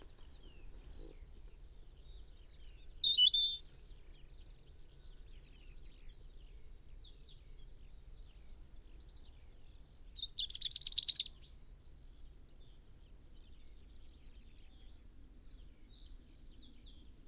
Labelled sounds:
European Robin (Erithacus rubecula)
- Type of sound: song
- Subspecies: melophilus
- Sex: male
- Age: adult
- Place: Ryedale District (near West Lutton), North Yorkshire, England, United Kingdom
- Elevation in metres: 130
- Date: 2023-05-19 06:19